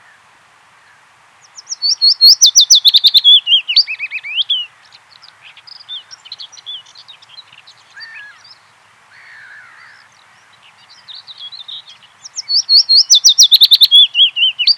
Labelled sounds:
Willow Warbler (Phylloscopus trochilus)
- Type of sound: song